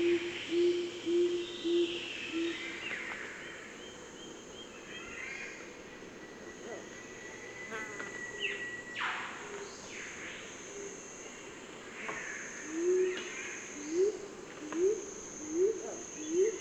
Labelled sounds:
Superb Fruit Dove (Ptilinopus superbus)
- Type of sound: song